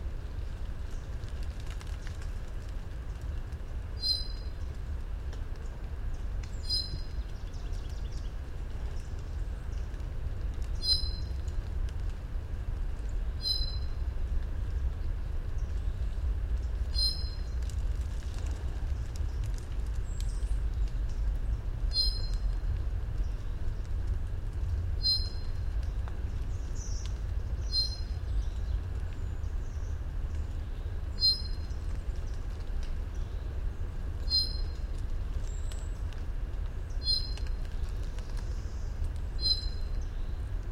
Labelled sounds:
Brown-backed Solitaire (Myadestes occidentalis)
- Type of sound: call